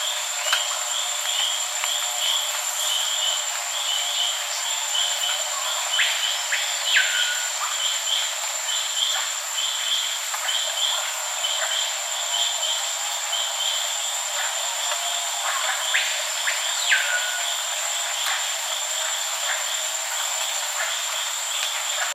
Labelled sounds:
Screaming Piha (Lipaugus vociferans)
- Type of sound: song
- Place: Finca Cataleya-Flanco Oriental Serranía de los Churumbelos-Piamonte, Cauca, Colombia
- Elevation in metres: 500
- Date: 2019-01-11 16:21
- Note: Grabado desde el borde de bosque. vegetación primaria